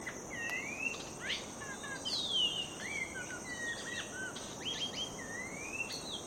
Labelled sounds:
Honeyguide Greenbul (Baeopogon indicator)
- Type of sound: song
- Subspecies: leucurus
- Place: Parc National du Banco, Ivory Coast
- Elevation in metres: 30
- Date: 2016-07-01 08:00
- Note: Song coming from exactly the same place as in XC337587, 5 months before